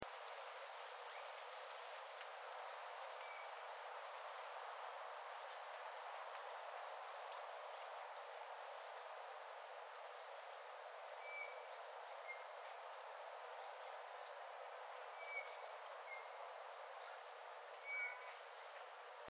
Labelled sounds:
Lazuline Sabrewing (Campylopterus falcatus)
- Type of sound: song
- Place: Rogitama (Reserva Principe de Arcabuco), Colombia
- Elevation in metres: 2500
- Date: 2008-02-21 12:00
- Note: What a bird, a full adult male! This another slow song, compare to the other recs of the same bird